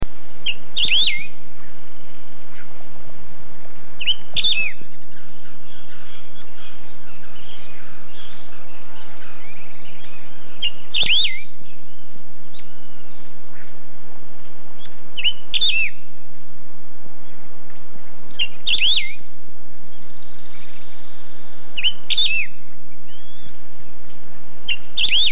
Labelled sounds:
Wedge-tailed Grass Finch (Emberizoides herbicola)
- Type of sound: song
- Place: Reserva Ecológica de Guapiaçu, RJ, Brazil
- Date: 2007-05-28 8:37